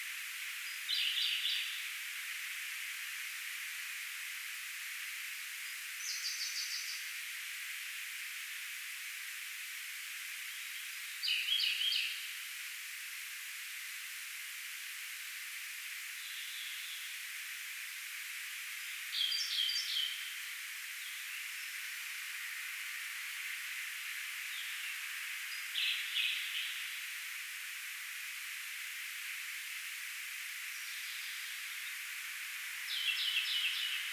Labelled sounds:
Siberian Blue Robin (Larvivora cyane)
- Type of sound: song